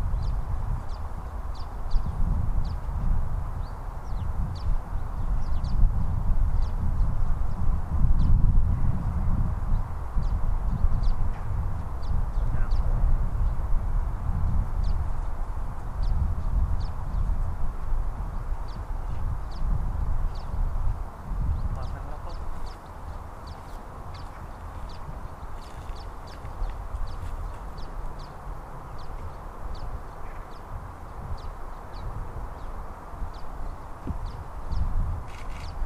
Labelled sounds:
Common Waxbill (Estrilda astrild)